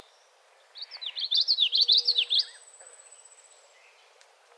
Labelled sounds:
Common Yellowthroat (Geothlypis trichas)
- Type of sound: song
- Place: Manomet Bird Observatory, Manomet, Plymouth County, Massachusetts, United States
- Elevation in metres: 20
- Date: 2010-05-21